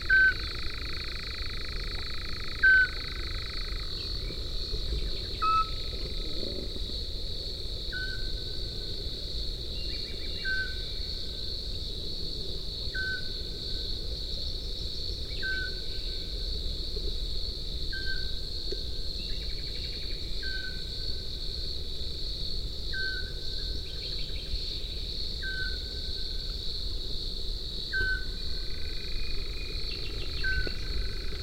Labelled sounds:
European Nightjar (Caprimulgus europaeus)